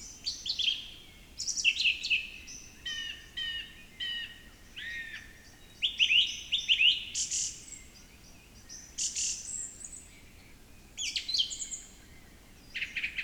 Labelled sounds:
Song Thrush (Turdus philomelos)
- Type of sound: song